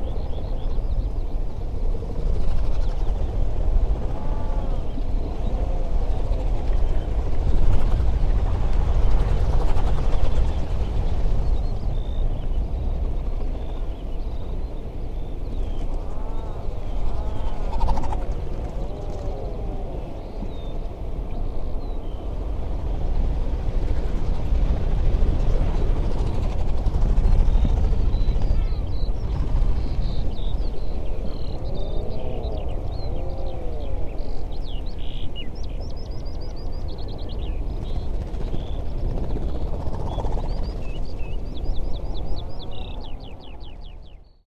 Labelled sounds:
Atlantic Puffin (Fratercula arctica)
- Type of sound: song